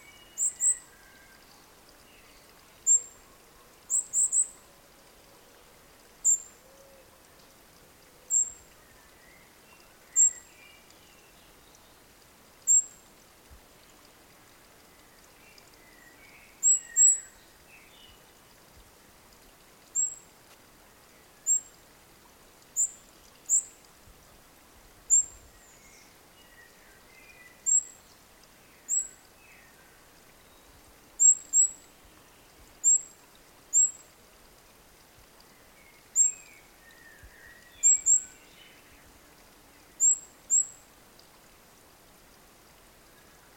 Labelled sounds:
Goldcrest (Regulus regulus)
- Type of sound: call